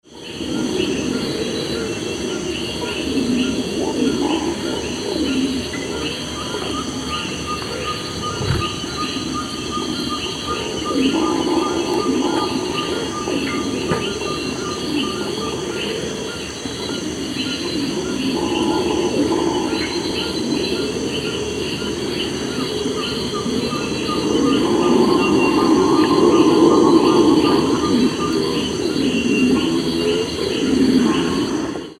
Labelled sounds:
Ferruginous Pygmy Owl (Glaucidium brasilianum)
- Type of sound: song
- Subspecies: ucayalae
- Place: Orellana: Laguna Añangu ('Napo Wildlife Center'), s-bank Río Napo, Ecuador
- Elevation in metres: 230
- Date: 1995-12-13 5:15